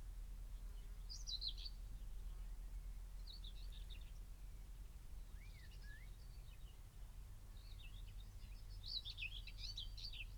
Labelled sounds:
Common Whitethroat (Curruca communis)
- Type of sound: song